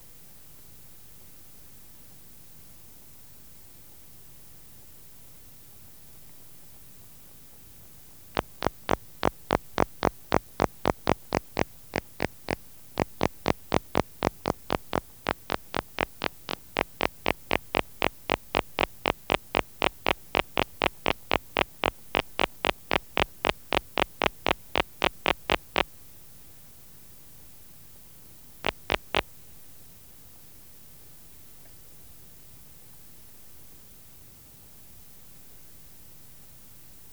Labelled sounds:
Poecilimon izmirensis
- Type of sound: calling song
- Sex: male
- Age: adult
- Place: Manisa, Sipil Dagh Milli Parki (ca. 5 km südl. Manisa) (27° 26' E, 38° 33' N), elev. 1200 m, coll. K.-G. Heller, location: loc_HEL00003, Turkey
- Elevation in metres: 1200
- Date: 2000-06-20
- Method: studio recording
- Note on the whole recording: original filename: POIZ0005.wav